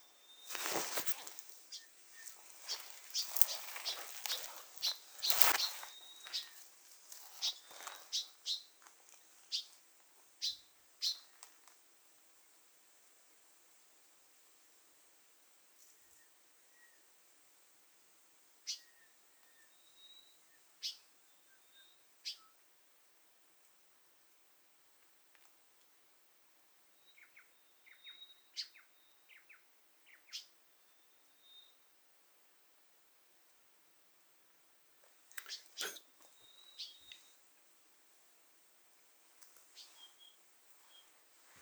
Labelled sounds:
Shy Heathwren (Hylacola cauta)
- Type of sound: alarm call
- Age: adult
- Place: Serviceton, West Wimmera Shire, Victoria, Australia
- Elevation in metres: 120
- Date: 2022-11-18 11:00
- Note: Alarm calls given by adults. Immature birds present too